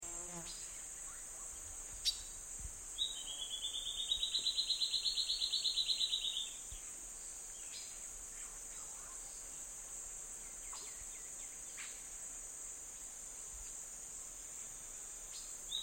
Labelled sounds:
Silvered Antbird (Sclateria naevia)
- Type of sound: call, song
- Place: San Lorenzo (pipeline track), Loreto, Peru
- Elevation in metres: 150
- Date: 2013-06-10